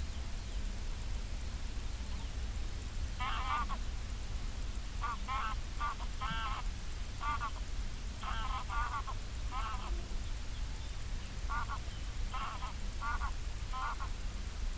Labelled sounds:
Greylag Goose (Anser anser)
- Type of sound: flight call